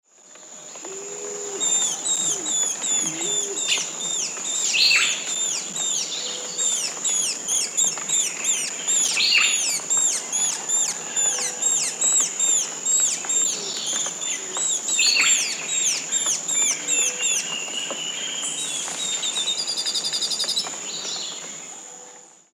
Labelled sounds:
Cinnamon Becard (Pachyramphus cinnamomeus)
- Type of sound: calls
- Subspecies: cinnamomeus
- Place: Esmeraldas: Playa de Oro, village and vicinity, Río Santiago, Ecuador
- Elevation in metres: 60